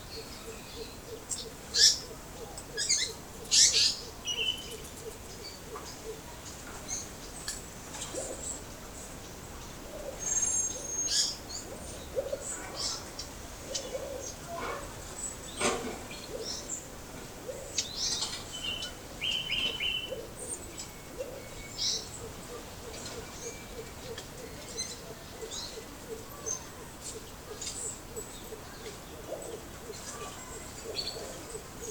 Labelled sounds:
African Paradise Flycatcher (Terpsiphone viridis)